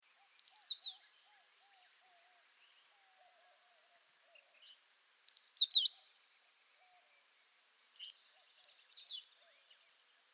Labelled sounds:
Verdin (Auriparus flaviceps)
- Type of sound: song
- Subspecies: flaviceps
- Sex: male
- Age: adult
- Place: San Zacarias, S of San Ignacio, Baja California Sur, Mexico
- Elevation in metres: 100
- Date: 2021-04-24 10:21
- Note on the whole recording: along a desert wash; interval shortened at 2:13